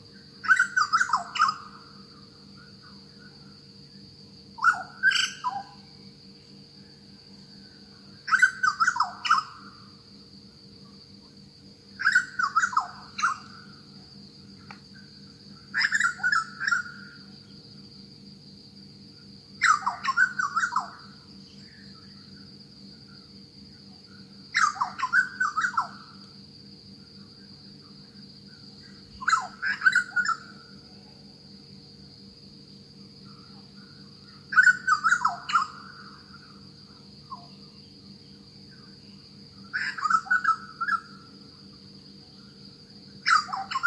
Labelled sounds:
Silver-backed Butcherbird (Cracticus argenteus)
- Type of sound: dawn song